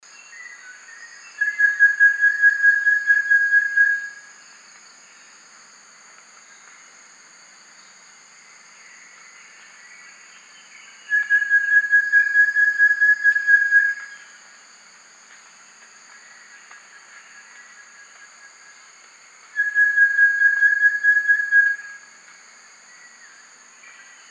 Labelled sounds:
Greater Racket-tailed Drongo (Dicrurus paradiseus)
- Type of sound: song
- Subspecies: platurus
- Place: Teupah Selatan, Kabupaten Simeulue, Aceh, Indonesia
- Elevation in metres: 60
- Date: 2019-08-31 07:28